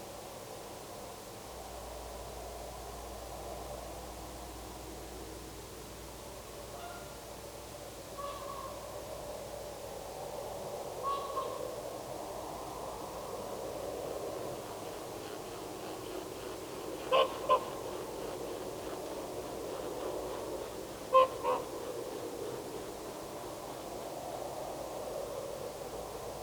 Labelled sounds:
Whooper Swan (Cygnus cygnus)
- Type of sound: call, flight call, nocturnal flight call, wingbeats
- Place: Great Britain (near Scopwick), Lincolnshire, England, United Kingdom
- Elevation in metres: 20
- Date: 2022-04-11 00:55